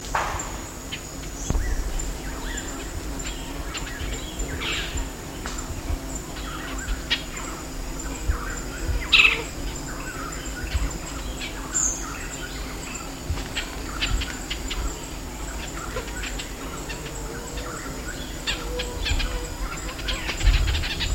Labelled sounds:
Golden-bellied White-eye (Zosterops uropygialis)
- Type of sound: call
- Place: Kei Kecil, (Taman Angrek, near Desidula), Indonesia
- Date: 1998-03-28
- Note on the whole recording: Previously published on AVoCet as AV5745. Certainty: 100%. ID determined by: seen. GPS: estimate from Google Earth. Habitat: at the edge of a swampy area